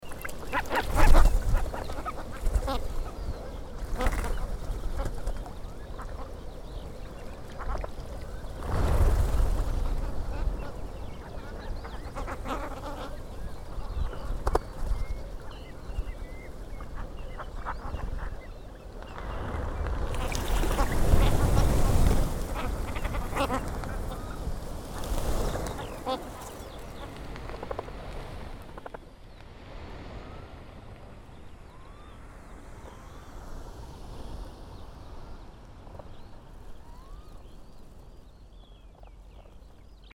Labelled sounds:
Ruff (Calidris pugnax)
- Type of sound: call, flight call
- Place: Złaków Kościelny, łowicki, województwo łódzkie, Poland
- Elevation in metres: 90
- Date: 2018-04-23 12:30
- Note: flock of birds flying around